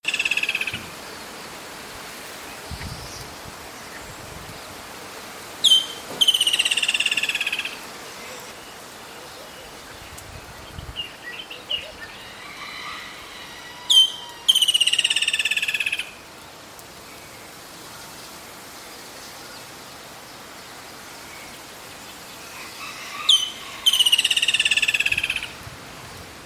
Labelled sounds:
Woodland Kingfisher (Halcyon senegalensis)
- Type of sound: call
- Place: Rustenburg, Bojanala, North West, South Africa
- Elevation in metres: 1100
- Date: 2014-12-27 11:00
- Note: Bird calling from a tree in a farmyard